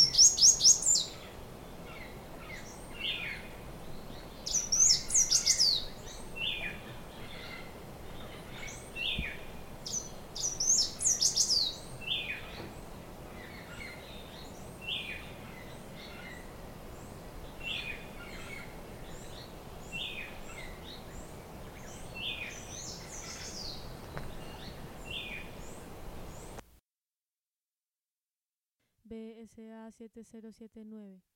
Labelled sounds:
Dusky-headed Brushfinch (Atlapetes fuscoolivaceus)
- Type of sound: song